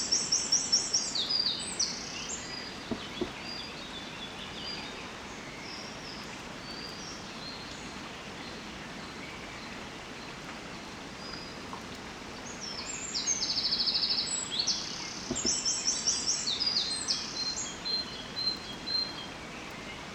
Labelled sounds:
Eurasian Wren (Troglodytes troglodytes)
- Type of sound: song